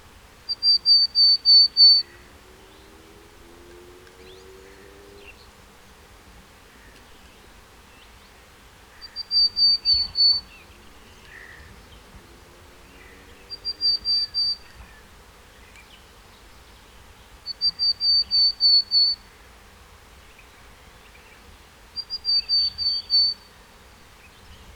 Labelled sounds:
Willow Tit (Poecile montanus)
- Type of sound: aggression